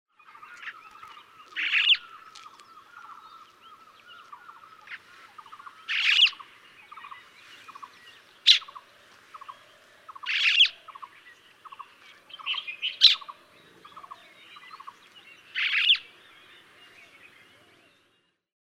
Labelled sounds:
Spot-winged Starling (Saroglossa spilopterus)